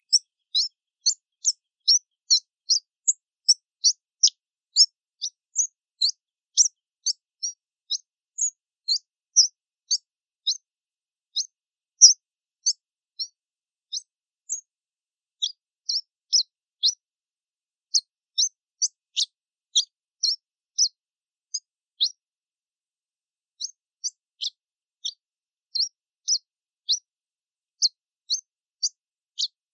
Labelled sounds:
Pin-tailed Whydah (Vidua macroura)
- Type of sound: call
- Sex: male
- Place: Klerksdorp, Southern DC, North West, South Africa
- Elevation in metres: 1300
- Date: 2018-11-02 17:00
- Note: Just removed backgound and mike noises. In fallow land near Klerksdorp Dam, Breeding plumage